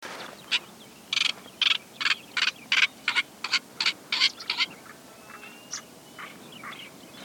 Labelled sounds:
Northern Black Korhaan (Afrotis afraoides)
- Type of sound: song
- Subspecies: afraoides
- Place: Benfontijn Gamereserve, Lejweleputswa, Free State, South Africa
- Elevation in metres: 1200
- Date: 2013-01-31
- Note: Pipit in the background photographed